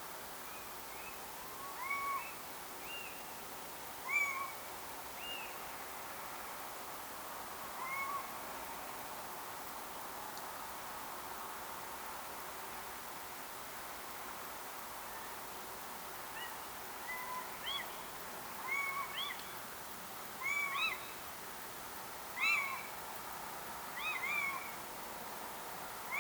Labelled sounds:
Little Owl (Athene noctua)